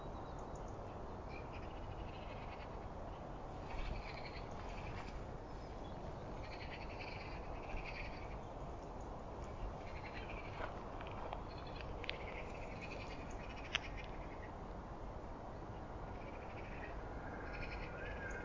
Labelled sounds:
Eurasian Magpie (Pica pica)
- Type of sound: call
- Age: adult
- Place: Apex Lake (near Burnham-on-Sea), Somerset, England, United Kingdom
- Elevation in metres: 10
- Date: 2021-09-16 07:48